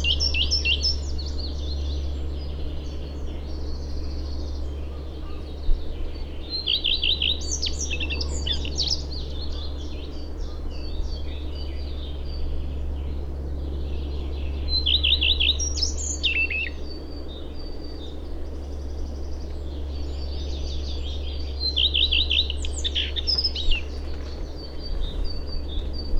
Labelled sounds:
Common Redstart (Phoenicurus phoenicurus)
- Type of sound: song